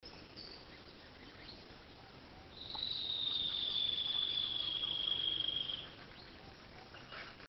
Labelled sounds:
Semicollared Puffbird (Malacoptila semicincta)
- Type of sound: song
- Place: Inambari (near Los Hormigas), Tambopata, Madre de Dios, Peru
- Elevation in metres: 260
- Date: 2019-07-01 13:30